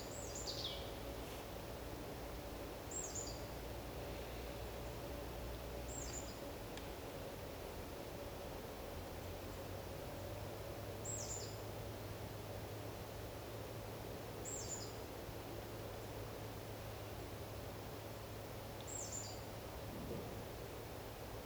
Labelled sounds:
Great Tit (Parus major)
- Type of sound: call